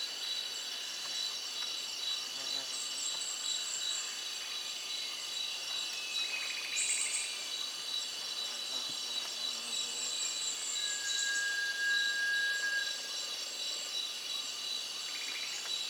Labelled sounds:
Rail-babbler (Eupetes macrocerus)